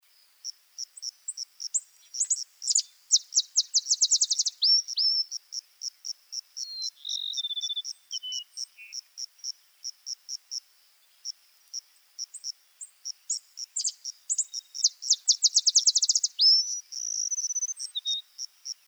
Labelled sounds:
Botteri's Sparrow (Peucaea botterii)
- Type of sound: song
- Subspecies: arizonae
- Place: San Simon Cienega, Cochise County, Arizona, United States
- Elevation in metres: 1100
- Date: 2009-08-08 08:29
- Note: 3rd cut of this individual